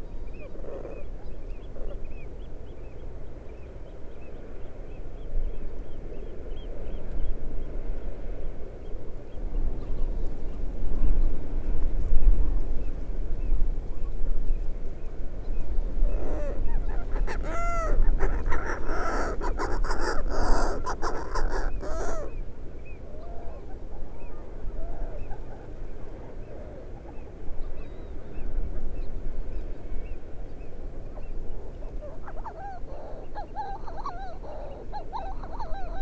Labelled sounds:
Manx Shearwater (Puffinus puffinus)